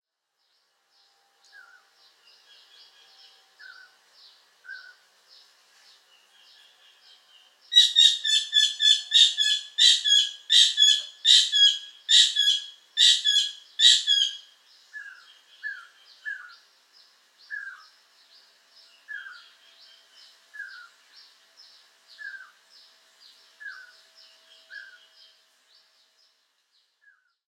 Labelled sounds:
Collared Kingfisher (Todiramphus chloris)
- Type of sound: song
- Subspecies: humii
- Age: adult
- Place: Gunung Kijang, Bintan Regency, Riau Islands, Indonesia
- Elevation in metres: 0
- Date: 2024-04-06 13:00